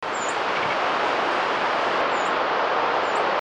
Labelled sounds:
Shining Sunbeam (Aglaeactis cupripennis)
- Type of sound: call
- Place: Machacancha - Calca (Vilcanota Valley), Peru
- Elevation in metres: 3200
- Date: 2007-10-08 07:30
- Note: Whistles, near a waterfall